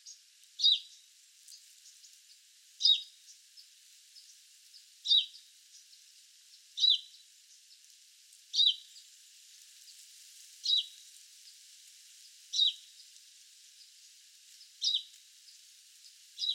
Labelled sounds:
Painted Whitestart (Myioborus pictus)
- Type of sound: dawn calling